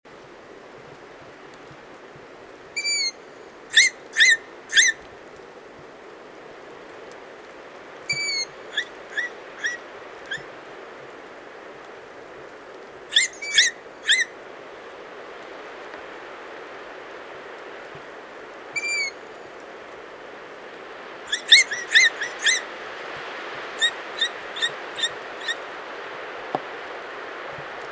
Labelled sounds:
Long-eared Owl (Asio otus)
- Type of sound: alarm call, begging call, call, flight call, nocturnal flight c
- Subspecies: otus
- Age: adult, juvenile
- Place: Drochaid Neithich, Highland, Scotland, United Kingdom
- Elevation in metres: 220
- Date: 2020-06-02 22:30
- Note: Adult alarm calls with juvenile begging calls inbetween